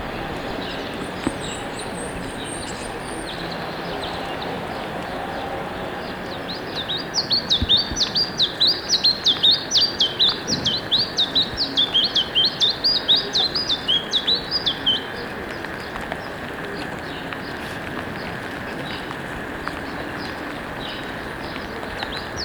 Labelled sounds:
Common Chiffchaff (Phylloscopus collybita)